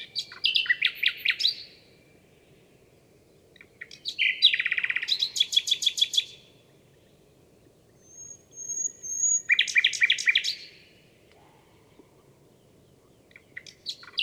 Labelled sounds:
Common Nightingale (Luscinia megarhynchos)
- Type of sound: song